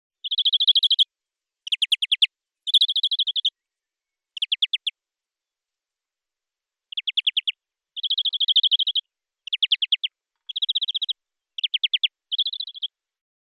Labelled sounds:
European Greenfinch (Chloris chloris)
- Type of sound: song
- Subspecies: chloris
- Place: Sobrance, Sobrance, Košický kraj, Slovakia
- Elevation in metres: 120
- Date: 2019-04-25 14:00